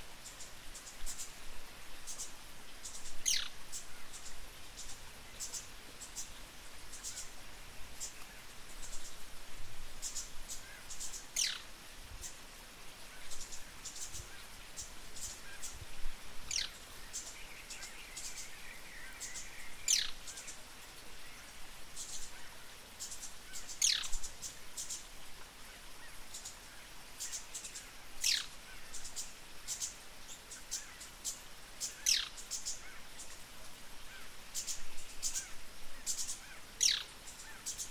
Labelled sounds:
White-bearded Manakin (Manacus manacus)
- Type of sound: call